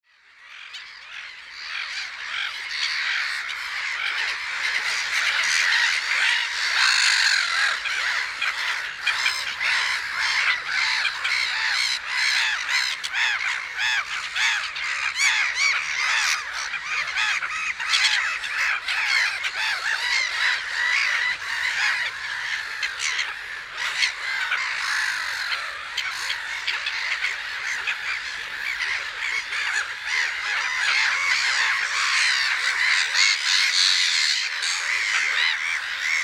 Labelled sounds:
Black-headed Gull (Chroicocephalus ridibundus)
- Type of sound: call, song
- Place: Hirsholmene, Frederikshavn, Denmark
- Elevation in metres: 0
- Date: 2020-04-18 13:00
- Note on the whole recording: Colony at the start of the season. Large colony at nest-building and much displaying